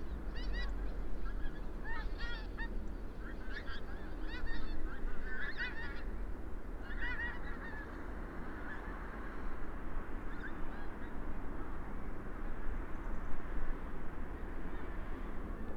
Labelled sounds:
Pink-footed Goose (Anser brachyrhynchus)